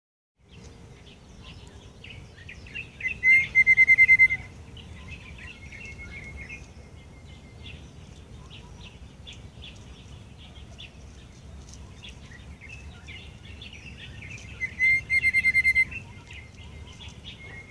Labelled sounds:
Rufous-capped Babbler (Cyanoderma ruficeps)
- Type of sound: song
- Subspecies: praecognitum
- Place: Guishan District, Taoyuan City, Taiwan
- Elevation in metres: 240
- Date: 2015-03-28 09:30